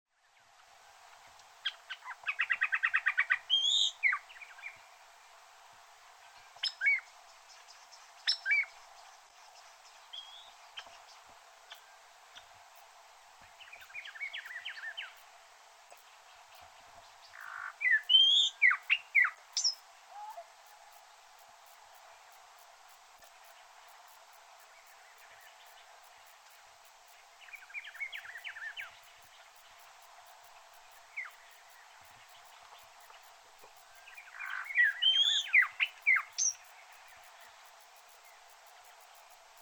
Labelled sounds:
Blue-and-white Mockingbird (Melanotis hypoleucus)
- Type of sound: call, song
- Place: Area Natural Protegida La Montañona, Chalatenango, El Salvador
- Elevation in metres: 1400
- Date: 2014-07-09 14:30
- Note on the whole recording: Two recordings. Appaarently one bird singing, low in the bushes, very aggitated. Not sure about the second part. The second part was recorded about 1 minute after the first recording was made, like a meter away. Amplified recordings. Recorded at calle a Bosque Histórico La Montañona